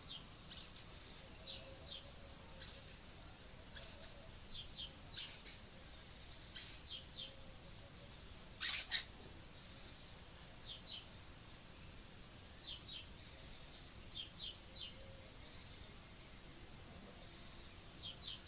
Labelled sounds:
Lesser Kestrel (Falco naumanni)